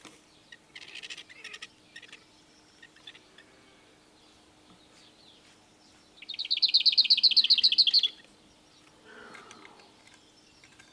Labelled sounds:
Lesser Whitethroat (Curruca curruca)
- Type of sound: song